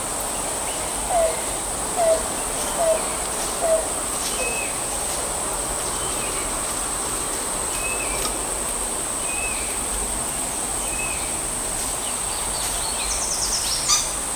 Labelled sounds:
Yellow-billed Cuckoo (Coccyzus americanus)
- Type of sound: call
- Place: Hassayampa River Preserve, Wickenburg, Maricopa County, Arizona, United States
- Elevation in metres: 600
- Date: 2017-08-22 18:00